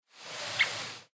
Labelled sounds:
Eurasian Three-toed Woodpecker (Picoides tridactylus)
- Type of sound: call
- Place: Fiby Urskog, Uppland, Sweden
- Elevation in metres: 50
- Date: 2011-04-24 07:00